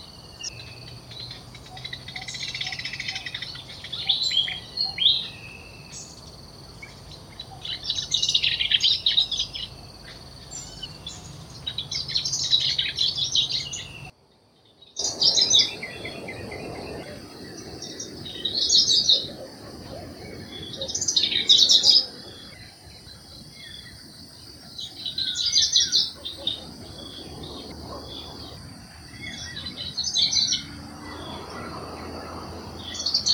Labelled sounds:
Asian Brown Flycatcher (Muscicapa dauurica)
- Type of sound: call